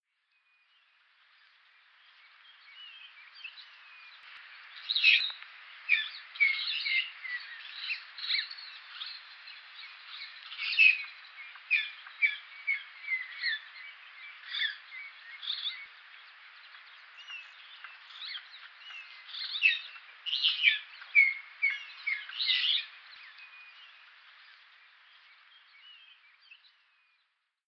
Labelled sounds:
Blue-breasted Kingfisher (Halcyon malimbica)
- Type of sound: song
- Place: Serrekunda, Kanifing Municipal Council, Banjul, Gambia
- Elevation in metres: 0
- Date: 2018-10-17 17:05